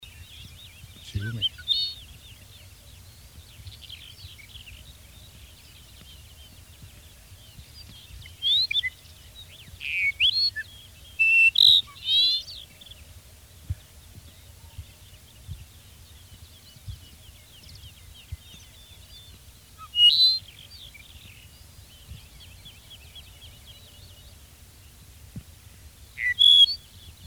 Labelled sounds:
Dupont's Lark (Chersophilus duponti)
- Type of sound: song
- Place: 2.8 km E of Ermita de San Frutos, Hoces del Duratón, Castilla y León, Spain
- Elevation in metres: 1034
- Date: 2014-04-08 07:25
- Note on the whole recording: Apparently the same individual, but a new phrase. Dry open plateau with rocks and low herbs